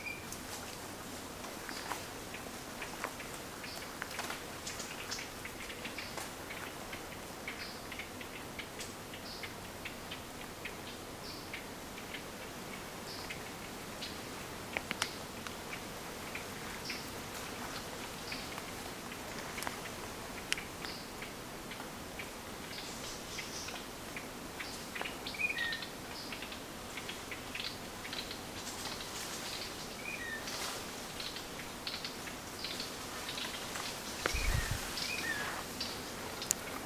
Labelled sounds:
White-bellied Wren (Uropsila leucogastra)
- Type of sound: alarm call, call
- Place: Tikal National Park, Peten, Guatemala
- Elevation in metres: 300
- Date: 2016-12-18 15:00